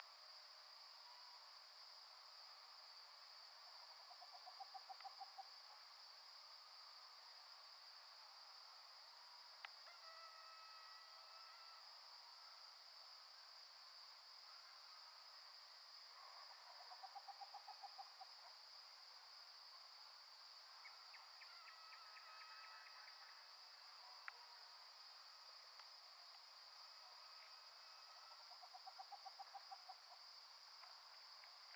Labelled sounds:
Pacific Screech Owl (Megascops cooperi)
- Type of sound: song
- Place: Puerto Arista, Chiapas, Mexico
- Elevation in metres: 9
- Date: 2010-07-16 20:43